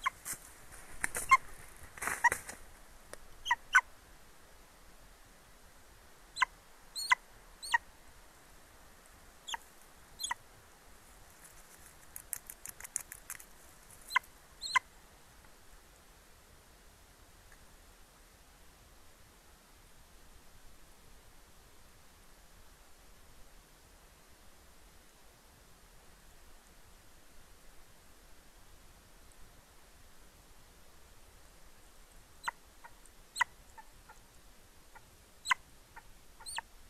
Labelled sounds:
Golden Eagle (Aquila chrysaetos)
- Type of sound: call